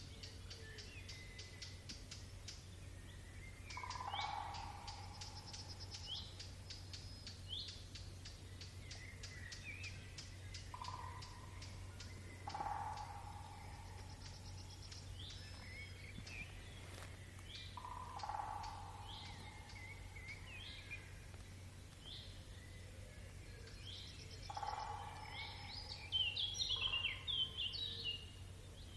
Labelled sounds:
Eurasian Blackcap (Sylvia atricapilla)
- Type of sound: alarm call